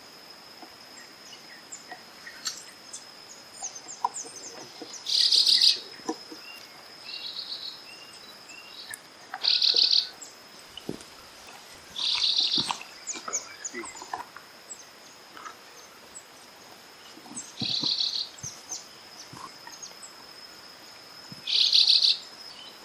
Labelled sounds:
Rufous-bellied Euphonia (Euphonia rufiventris)
- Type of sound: song